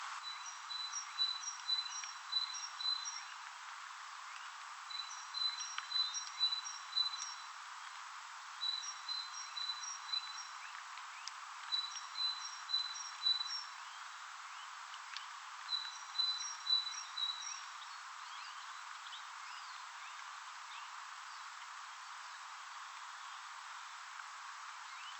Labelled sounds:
Great Tit (Parus major)
- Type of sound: call
- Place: Siebentischwald, Augsburg, Bavarian Swabia, Bavaria(katta 1), Germany
- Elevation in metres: 500
- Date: 2016-02-15 09:30